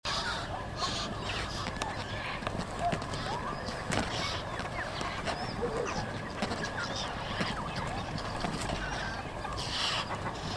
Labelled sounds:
Fawn-breasted Bowerbird (Chlamydera cerviniventris)
- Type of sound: call
- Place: Pacific Adventist University campus, nr Port Moresby, Papua New Guinea
- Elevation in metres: 40
- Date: 2013-07-29 16:30
- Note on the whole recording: 4 birds scolding in tall trees beside the ponds at the PAU, excited about something